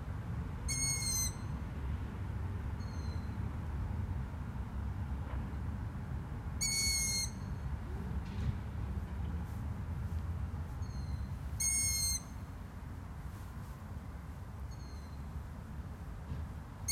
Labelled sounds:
Long-eared Owl (Asio otus)
- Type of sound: begging call